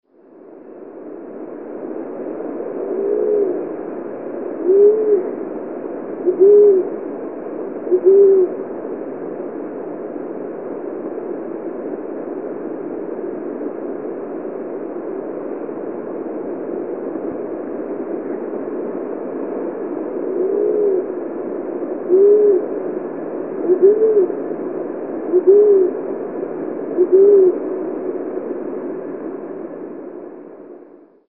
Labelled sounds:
Chilean Pigeon (Patagioenas araucana)
- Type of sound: call
- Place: PN Lago Puelo, Chubut, Argentina
- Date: 1994-08-24